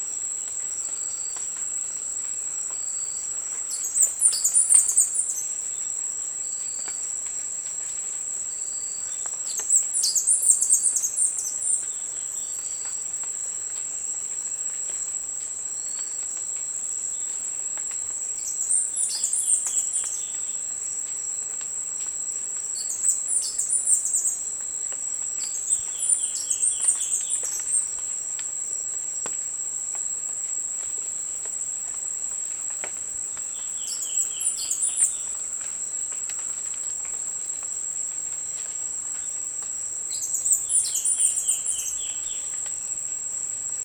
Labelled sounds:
Orange-billed Sparrow (Arremon aurantiirostris)
- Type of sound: song